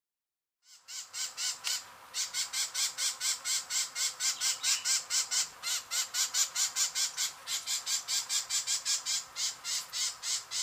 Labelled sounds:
White-eyed Vireo (Vireo griseus)
- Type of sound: call
- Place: National Key Deer Refuge, No Name Key, Monroe Co., Florida, United States
- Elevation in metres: 0
- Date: 2014-05-23 11:14
- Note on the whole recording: not seen in dense trees, I presume it's scolding a Common Grackle, perhaps the White-eyed Vireo has a nest there